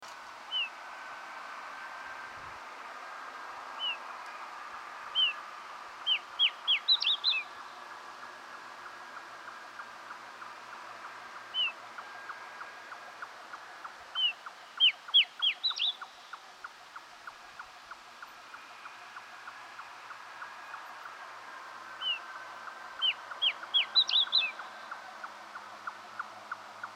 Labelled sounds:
Pied Bush Chat (Saxicola caprata)
- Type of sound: song
- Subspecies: nilgiriensis
- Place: Lockhart Gap, nr Munnar, India
- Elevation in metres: 1700
- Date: 2016-02-04 06:12